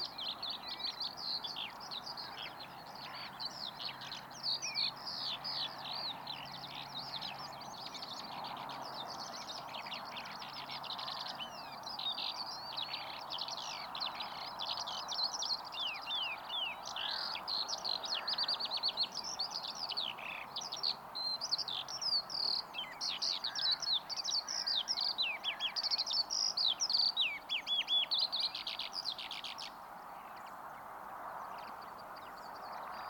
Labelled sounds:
Eurasian Skylark (Alauda arvensis)